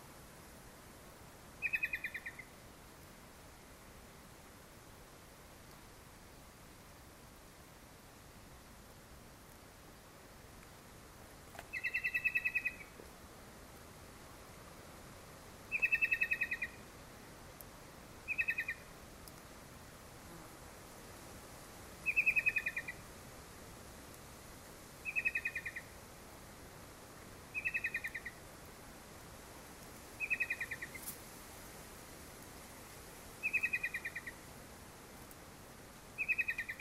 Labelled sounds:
Speckle-breasted Antpitta (Cryptopezus nattereri)
- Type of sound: call